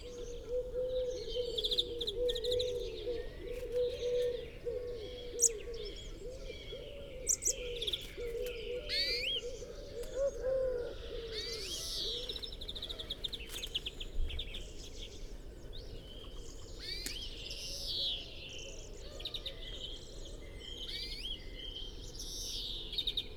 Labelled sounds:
European Greenfinch (Chloris chloris)
- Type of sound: call